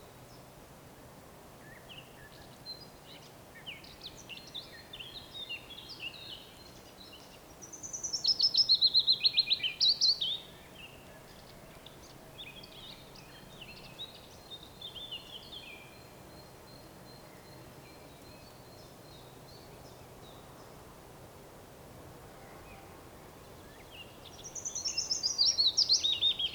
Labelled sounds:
Willow Warbler (Phylloscopus trochilus)
- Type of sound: song